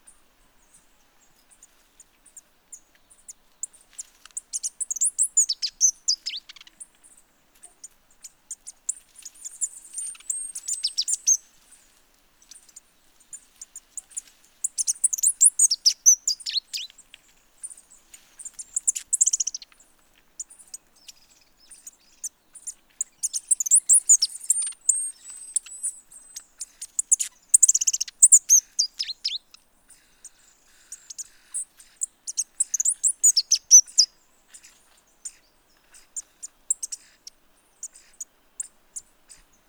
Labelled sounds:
White-browed Hemispingus (Kleinothraupis auricularis)
- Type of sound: song